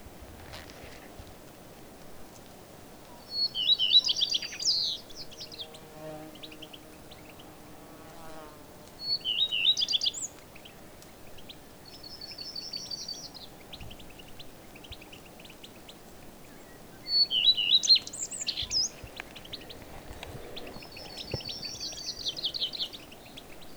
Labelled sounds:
Common Redstart (Phoenicurus phoenicurus)
- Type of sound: song